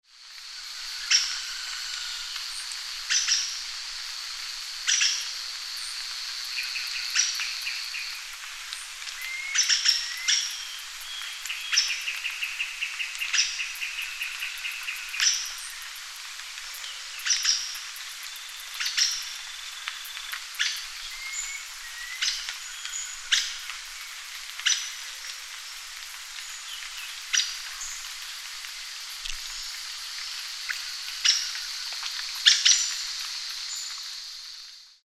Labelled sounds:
Saffron Toucanet (Pteroglossus bailloni)
- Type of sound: call
- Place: Brazil PN Itatiaia-Hotel Simon, Rio de Janeiro, Brazil
- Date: 2004-02-24